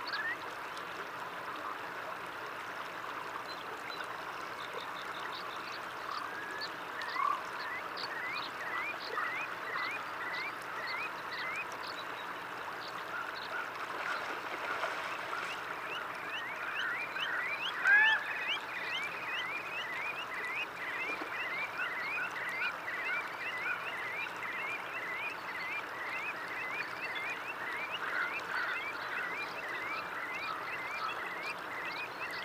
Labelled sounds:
Spotted Sandpiper (Actitis macularius)
- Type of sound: song